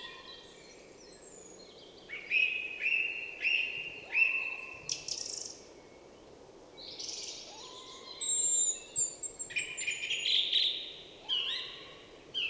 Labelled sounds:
Hazel Grouse (Tetrastes bonasia)
- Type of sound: alarm call, call
- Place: Grande-Rivière Château, Jura, Bourgogne-Franche-Comté, France
- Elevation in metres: 1100
- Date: 2021-04-05 07:00